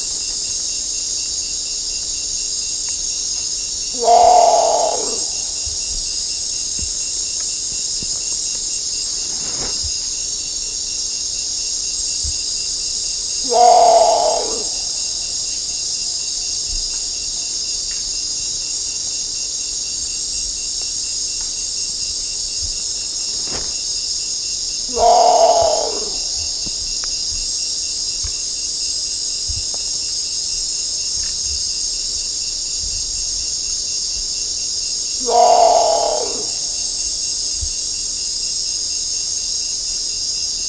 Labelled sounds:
Great Potoo (Nyctibius grandis)
- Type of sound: song
- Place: Noel Kempff Mercado National Park, Los Fierros, Bolivia
- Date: 2002-11-20 20:10
- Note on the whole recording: Perch height 25 m. Distance to mike: 45 m. series of vocalisations given at the full moon. Habitat: Evergreen lowland forest, Terra firme forest, Natural clearings/tree falls in primary forest. Ref: NKM09B178